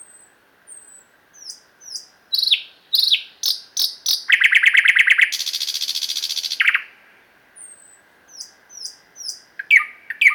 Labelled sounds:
Thrush Nightingale (Luscinia luscinia)
- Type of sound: song